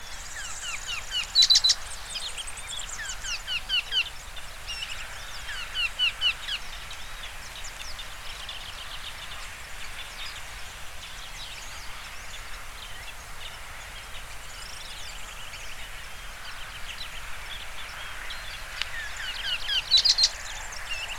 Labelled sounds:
Serra Antwren (Formicivora serrana)
- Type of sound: call
- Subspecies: littoralis
- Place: Arraial do Cabo, Rio de Janeiro, Brazil
- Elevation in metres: 0
- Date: 2004-07-27 07:15
- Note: ID certainty 100%. (Archiv. tape 324 side B track 25 seq. A)